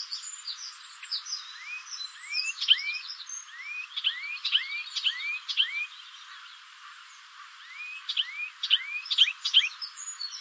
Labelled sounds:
Icterine Warbler (Hippolais icterina)
- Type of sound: song